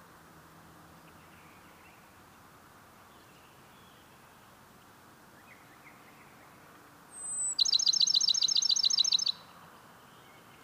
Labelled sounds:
Bachman's Sparrow (Peucaea aestivalis)
- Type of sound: song